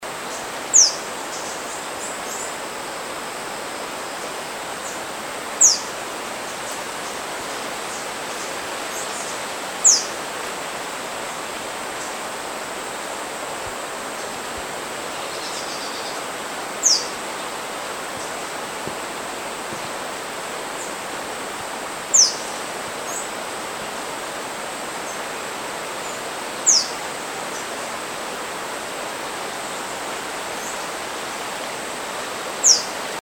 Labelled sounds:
Slate-throated Gnatcatcher (Polioptila schistaceigula)
- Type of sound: call
- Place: Rio Silanche, Pedro Vicente Maldonado, Pichincha, Ecuador
- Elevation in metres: 450
- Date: 2009-06-01 11:20